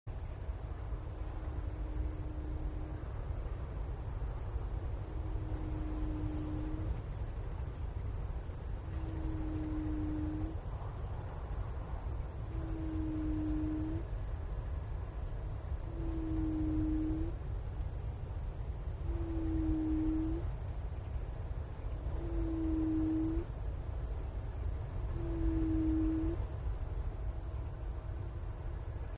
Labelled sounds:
Common Buttonquail (Turnix sylvaticus)
- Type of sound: song
- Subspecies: sylvaticus
- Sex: female
- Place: sidi moussa-oualidia, el jadida, marruecos, Morocco
- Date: 2017-06-23
- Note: Sesión 21 de canto de una hembra. En esta ocasión sólo conseguí grabar de cerca uno de los ejemplares y no los dos. Volví a repetir localidad en la parcela donde grabé el día 21 de junio pues se dio la peculiar circunstancia de que había dos hembras de torillo cantando a la vez pues sus territorios eran anexos. Coloqué dos grabadoras intentando que cada uno de los aparatos coincidieran cerca del cantadero de cada uno de los ejemplares. Por desgracia hay motores de gasolina cercanos que los lugareños utilizan para accionar bombas de agua con las que regar sus parcelas de cultivo, pero el audio tiene el suficiente interés ornitológico como para subirlo a la web aun con un fuerte filtraje el cual, por otra parte, no parece afectar al canto demasiado debido a su concreto rango de frecuencia sonora. El torillo andaluz tiene una interesante inversión en los papeles sexuales poco frecuente en las aves, ya que la hembra, que es más colorida y casi un tercio mayor que el macho, canta y defiende el territorio mientras que él es quien incuba y cuida de los polluelos